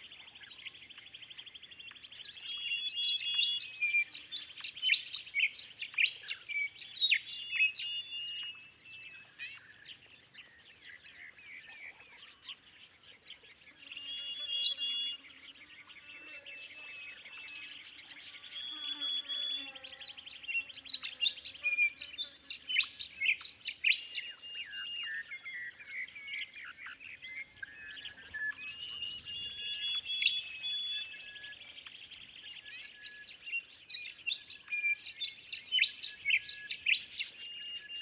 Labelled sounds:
Rufous Songlark (Cincloramphus mathewsi)
- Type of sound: song